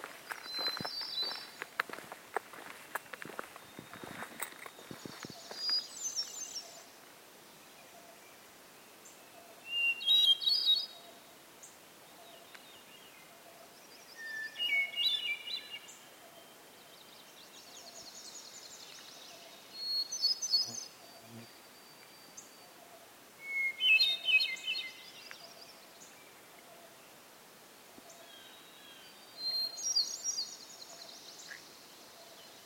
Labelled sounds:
Hermit Thrush (Catharus guttatus)
- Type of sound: song